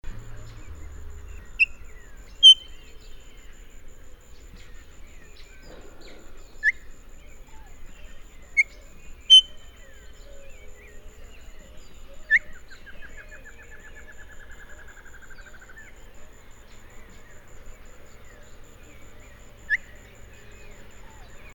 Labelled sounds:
Altamira Oriole (Icterus gularis)
- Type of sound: call
- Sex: male
- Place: Hotel & Restaurante El Rancho, Santa Cruz de Yojoa, Departamento de Cortés, Honduras
- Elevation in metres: 600
- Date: 2019-07-05 07:43